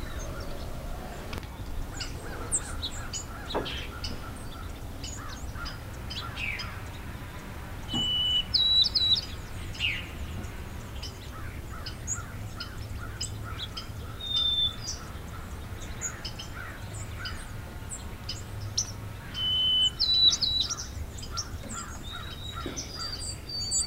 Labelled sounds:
White-crowned Sparrow (Zonotrichia leucophrys)
- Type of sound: song